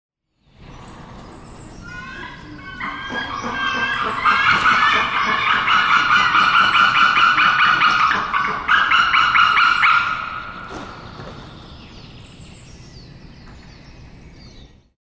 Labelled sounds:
White-tailed Eagle (Haliaeetus albicilla)
- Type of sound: flight call
- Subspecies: albicilla
- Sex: female, male
- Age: adult
- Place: Gmina Leszno (near Leszno), Powiat warszawski zachodni, mazowieckie, Poland
- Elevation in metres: 90
- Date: 2020-03-22 10:00
- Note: Dueting pair